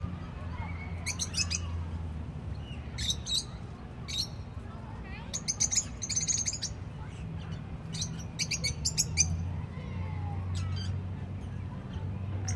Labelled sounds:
Rosy-faced Lovebird (Agapornis roseicollis)
- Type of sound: call
- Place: Kiwanis Park, United States
- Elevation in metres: 360
- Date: 2016-01-16 13:00